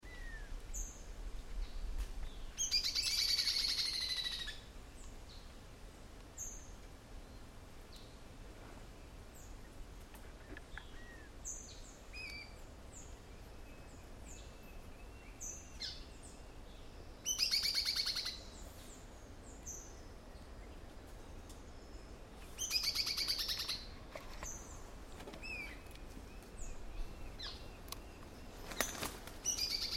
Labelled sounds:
White-shouldered Fire-eye (Pyriglena leucoptera)
- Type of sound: call
- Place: São Sebastião da Grama, São Paulo, Brazil
- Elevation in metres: 1200
- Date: 2014-01-26 08:00